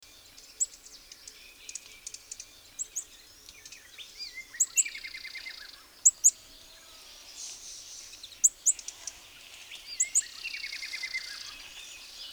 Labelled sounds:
Yellow-crowned Canary (Serinus flavivertex)
- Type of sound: call
- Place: Harenna Forest, Ethiopia
- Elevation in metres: 2100
- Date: 2015-01-02 08:45
- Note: calls from a single bird moving in a brushy area with lots of seeding plants, along a road through primary forest